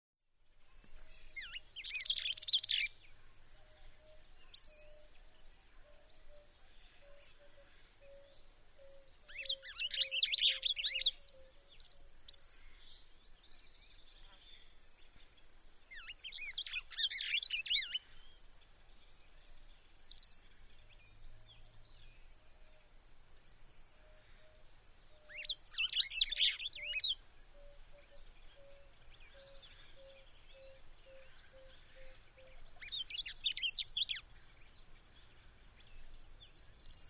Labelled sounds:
Chestnut-crowned Sparrow-Weaver (Plocepasser superciliosus)
- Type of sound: song
- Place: Mole National Park, Ghana
- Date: 2022-03-16 11:00